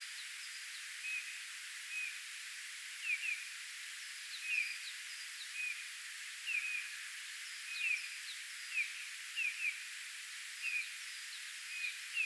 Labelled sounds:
Eurasian Bullfinch (Pyrrhula pyrrhula)
- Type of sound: call
- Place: Siebentischwald, Augsburg, Bavarian Swabia, Bavaria, Germany
- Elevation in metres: 500
- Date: 2015-02-20 08:30